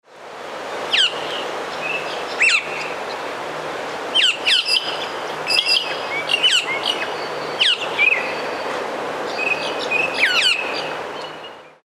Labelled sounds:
Australasian Figbird (Sphecotheres vieilloti)
- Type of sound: song
- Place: Cairns, Queensland, Australia
- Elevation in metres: 0
- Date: 2015-08-10 06:30